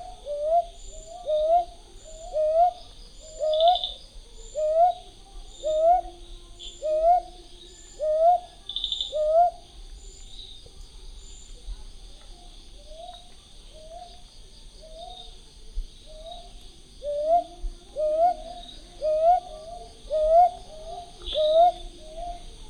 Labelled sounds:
Brown Hawk-Owl (Ninox scutulata)
- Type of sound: call